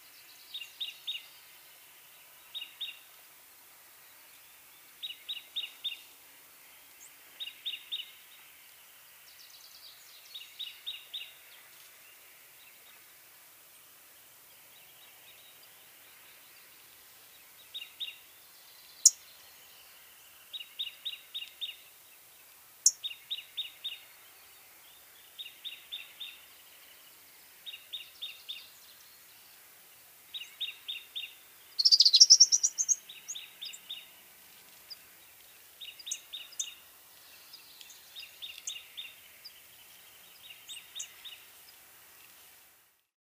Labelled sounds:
Orange-crowned Warbler (Leiothlypis celata)